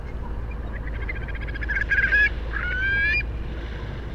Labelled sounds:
Long-billed Curlew (Numenius americanus)
- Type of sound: call
- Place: Bahía de los Ángeles, Ensenada, Baja California, Mexico
- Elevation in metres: 0
- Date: 2016-10-21 07:00